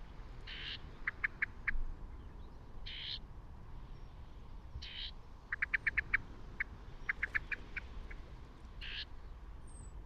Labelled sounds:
Common Whitethroat (Curruca communis)